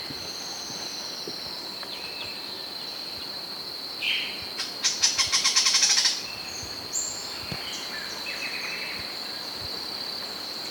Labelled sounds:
Lineated Foliage-gleaner (Syndactyla subalaris)
- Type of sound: call
- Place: Plataforma, San Martin, Peru
- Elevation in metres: 1600
- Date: 2013-06-26 06:30